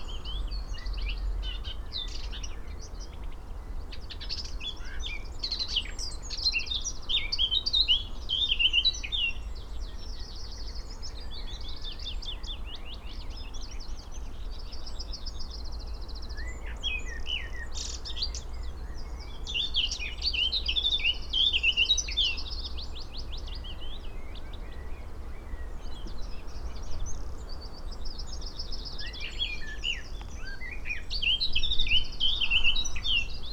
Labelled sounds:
Eurasian Blackcap (Sylvia atricapilla)
- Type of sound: song